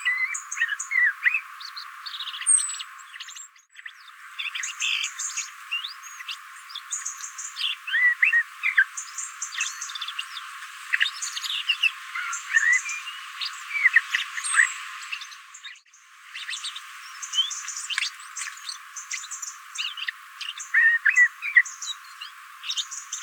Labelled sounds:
Common Blackbird (Turdus merula)
- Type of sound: subsong